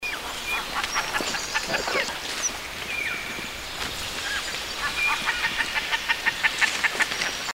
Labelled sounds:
Broad-billed Roller (Eurystomus glaucurus)
- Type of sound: call
- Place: Mantadia National Park, Moramanga, Toamasina, Madagascar
- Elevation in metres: 950
- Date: 2013-11-06 11:00